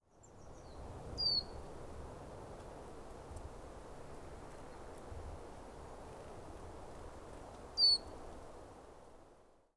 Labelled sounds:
Coal Tit (Periparus ater)
- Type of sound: call
- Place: Comarca Vaqueira (near El Rebollo), Asturias, Principado de Asturias, Spain
- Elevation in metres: 1000
- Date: 2023-04-17 18:16